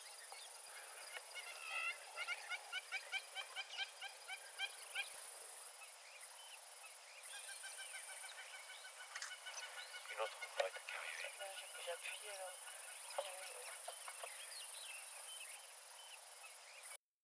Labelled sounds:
Hamerkop (Scopus umbretta)
- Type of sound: call
- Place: Babati, Manyara Region, Tanzania
- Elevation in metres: 1100
- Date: 2018-06-14 10:30
- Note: 5 birds moving along the Tarangire river